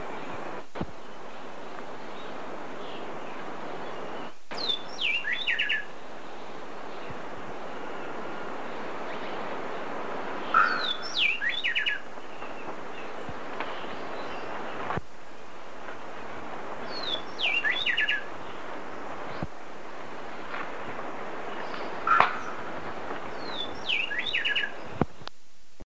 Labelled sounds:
Rufous-breasted Wren (Pheugopedius rutilus)
- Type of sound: song